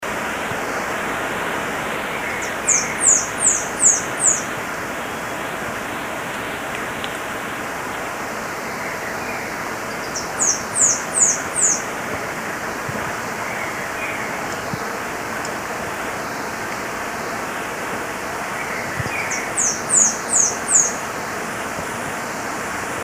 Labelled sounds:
Saffron-billed Sparrow (Arremon flavirostris)
- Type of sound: song
- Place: Usina Zillo Lorenzetti - Quatá, Sao Paulo State, Brazil
- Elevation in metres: 550
- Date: 2006-09-29 11:50